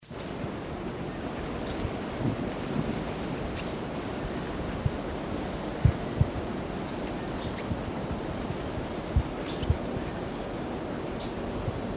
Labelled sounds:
Metallic-green Tanager (Tangara labradorides)
- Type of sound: alarm call, alarm calls
- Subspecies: labradorides
- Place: Carchi: Chilma, Ecuador
- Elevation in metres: 2120
- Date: 2002-02-28 16:15